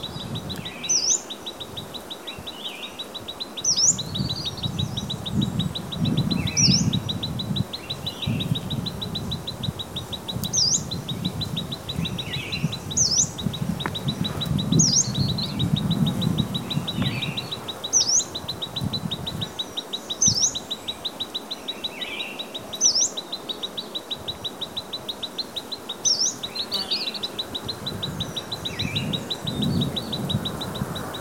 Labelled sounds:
Yellow-browed Warbler (Phylloscopus inornatus)
- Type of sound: call
- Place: Xiulin Township, Hualien County, Taiwan
- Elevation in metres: 2900
- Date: 2014-06-27 08:30